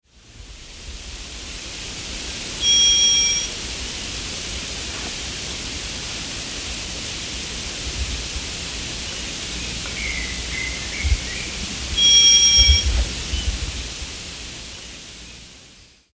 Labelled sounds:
White-eared Solitaire (Entomodestes leucotis)
- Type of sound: song
- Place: Carpish Pass, Huanuco, Peru
- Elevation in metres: 2500